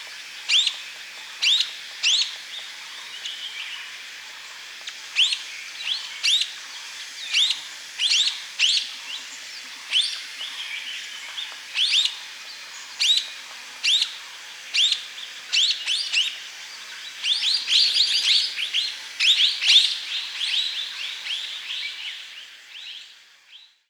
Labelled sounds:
Grey-headed Parakeet (Psittacula finschii)
- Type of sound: song